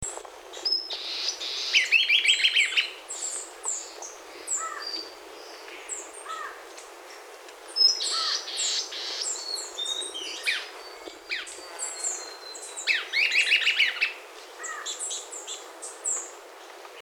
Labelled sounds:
Black-capped Piprites (Piprites pileata)
- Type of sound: call, song
- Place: Brazil Campos do Jordão, São Paulo, Brazil
- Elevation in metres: 1500
- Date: 2012-01-03 08:00